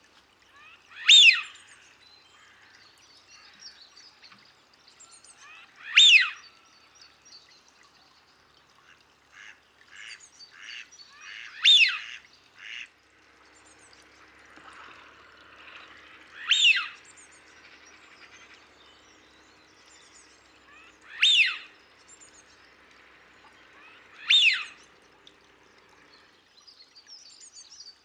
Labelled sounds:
Eurasian Wigeon (Mareca penelope)
- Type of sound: song
- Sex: male
- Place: Arrondissement de Quimper (near Plogoff), Finistere, Brittany, France
- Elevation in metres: 0
- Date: 2024-02-12 18:30